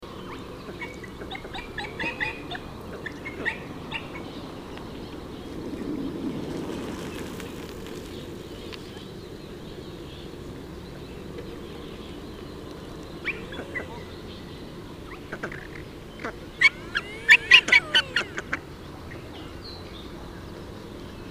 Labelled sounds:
Common Pochard (Aythya ferina)
- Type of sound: call female
- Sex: female
- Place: Nadrybie Lake after landslides in the mine called Baltic, Poland
- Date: 2012-04-28 19:52
- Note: call female and in the background male